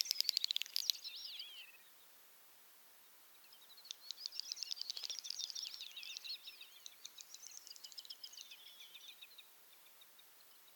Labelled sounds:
Great Snipe (Gallinago media)
- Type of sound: song